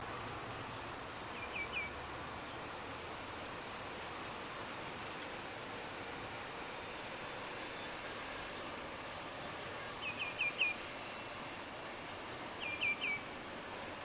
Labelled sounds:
Common Greenshank (Tringa nebularia)
- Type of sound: call
- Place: Kikkertstraat (near De Cocksdorp), Texel, Noord-Holland, Netherlands
- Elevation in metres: 0
- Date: 2018-08-18 21:00